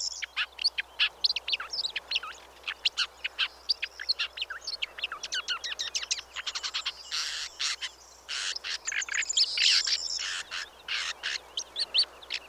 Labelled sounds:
Woodchat Shrike (Lanius senator)
- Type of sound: song